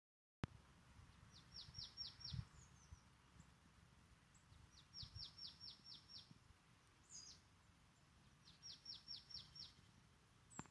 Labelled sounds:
Marsh Tit (Poecile palustris)
- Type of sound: song
- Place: S.P.64 Ponte Toppoli Al Km.1, 300, Province of Arezzo, Tuscany, Italy
- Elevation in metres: 320
- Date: 2022-08-27 10:30